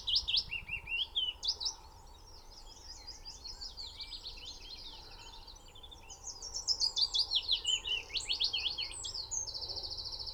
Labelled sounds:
Willow Warbler (Phylloscopus trochilus)
- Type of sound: song